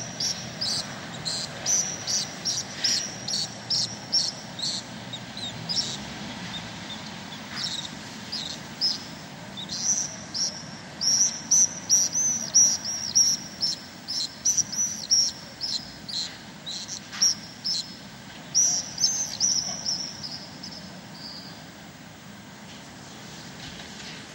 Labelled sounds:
Common Swift (Apus apus)